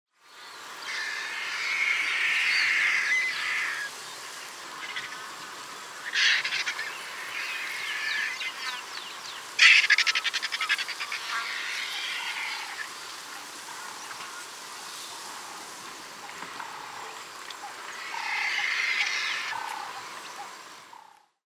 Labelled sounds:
White-backed Vulture (Gyps africanus)
- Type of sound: call
- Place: Mahango Game reserve, Namibia
- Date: 2016-11-21 9:00